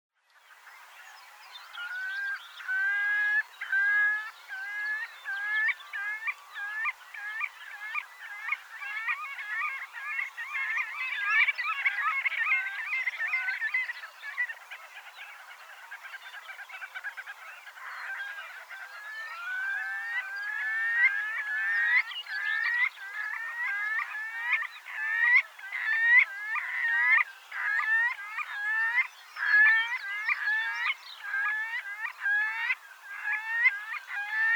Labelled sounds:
Marbled Godwit (Limosa fedoa)
- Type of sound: flight song
- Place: Benton Lake NWR, Great Falls, Montana, United States
- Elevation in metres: 1100
- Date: 2011-05-31 08:12